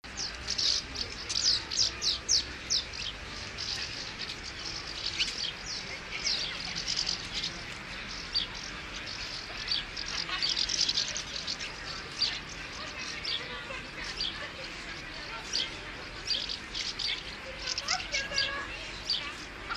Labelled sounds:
Common House Martin (Delichon urbicum)
- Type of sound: alarm call, flight call
- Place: Warszawa (near Warsaw), Warszawa, Masovian Voivodeship, Poland
- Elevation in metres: 110
- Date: 2013-05-25 15:10
- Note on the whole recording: Sound recorded with Nokia E6-00: "high" setting, converted to Wav in Any Audio Converter, tuned up by 15dB and tuned down sounds under 1200Hz by 15dB, and saved to mp3. Some tens of birds hunting just by colony